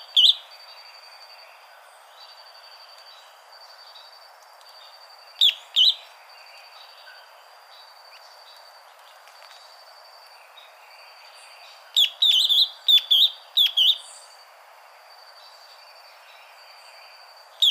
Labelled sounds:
Ferruginous Antbird (Drymophila ferruginea)
- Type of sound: song